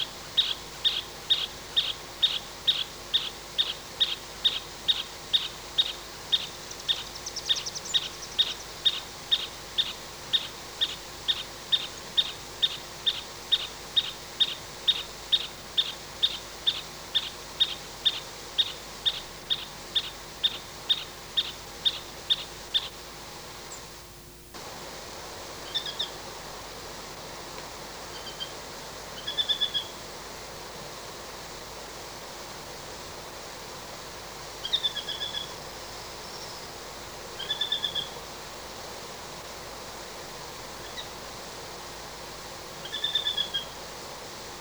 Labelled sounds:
Puna Tapaculo (Scytalopus simonsi)
- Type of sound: song (natural) and call (after playback)